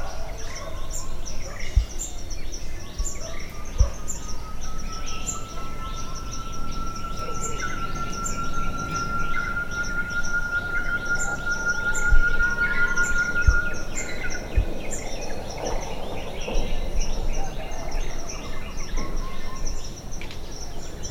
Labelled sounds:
Orange-necked Partridge (Arborophila davidi)
- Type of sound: song